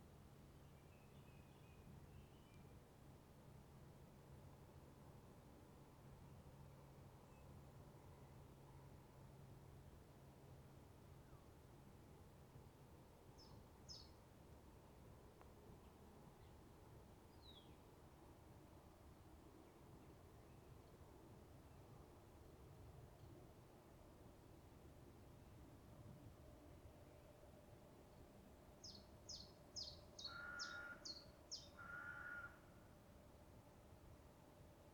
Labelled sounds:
Common Chiffchaff (Phylloscopus collybita)
- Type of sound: call, song
- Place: Bobingen / Schwettinger -in Bayern, Germany
- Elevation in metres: 516
- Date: 2022-07-17